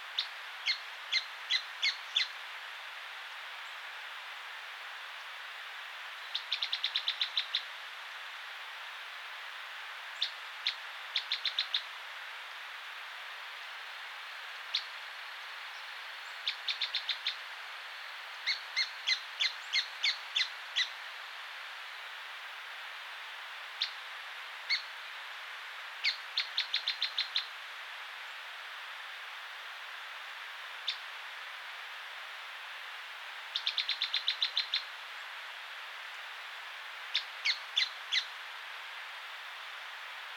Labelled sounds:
White-throated Tyrannulet (Mecocerculus leucophrys)